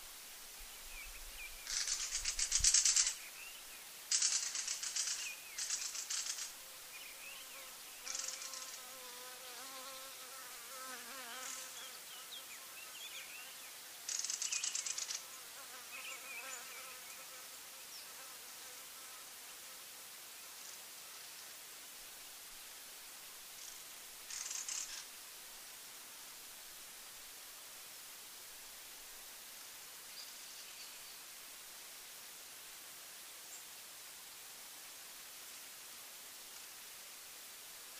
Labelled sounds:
Mistle Thrush (Turdus viscivorus)